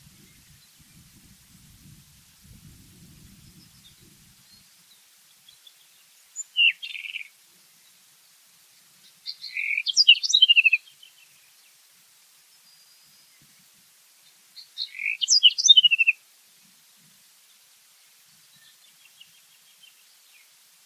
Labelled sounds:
Whinchat (Saxicola rubetra)
- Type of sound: song